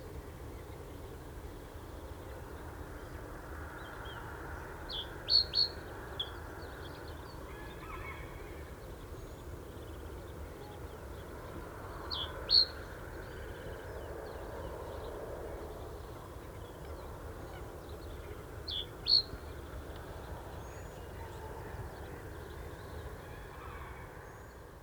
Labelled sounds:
Water Rail (Rallus aquaticus)
- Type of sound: call